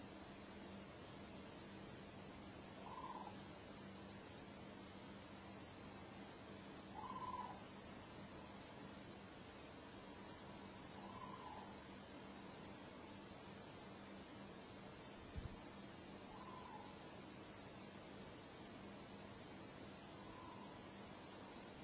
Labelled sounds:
Common Crane (Grus grus)
- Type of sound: nocturnal flight call
- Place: Lekkerkerk, Nederlek, Zuid-Holland, Netherlands
- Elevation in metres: -2
- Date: 2020-03-16 02:39